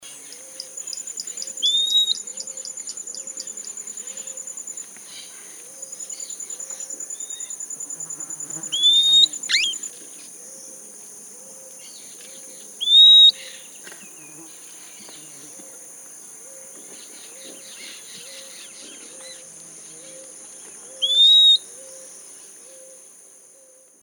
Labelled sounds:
Southern Beardless Tyrannulet (Camptostoma obsoletum)
- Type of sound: call
- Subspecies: cinerascens
- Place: Reserva Natural da Vale - Linhares, Espirito Santo, Brazil
- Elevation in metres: 40
- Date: 2004-03-14 08:18